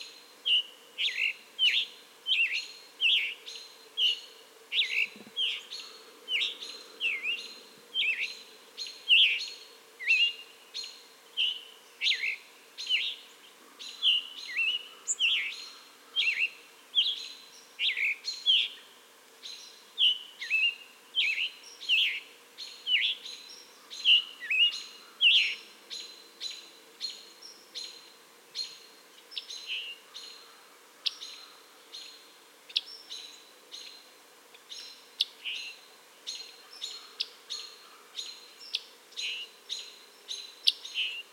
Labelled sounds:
Scarlet Tanager (Piranga olivacea)